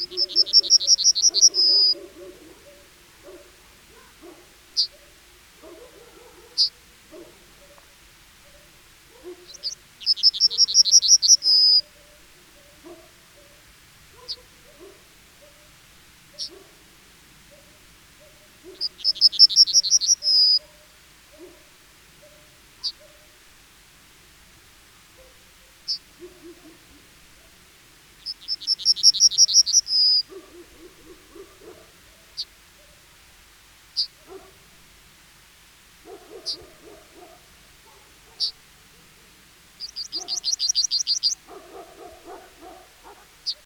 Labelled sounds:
Yellowhammer (Emberiza citrinella)